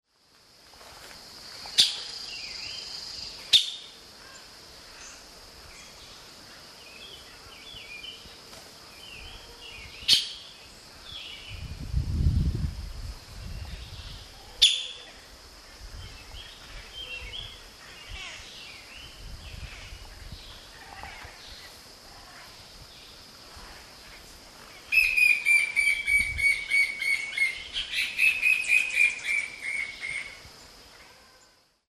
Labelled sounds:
Pacific Hornero (Furnarius cinnamomeus)
- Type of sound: call, song
- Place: Reserva Natural La Ceiba (Zapotillo - Loja) El Oro de Pilares, Ecuador
- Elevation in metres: 380
- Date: 2015-04-29 08:00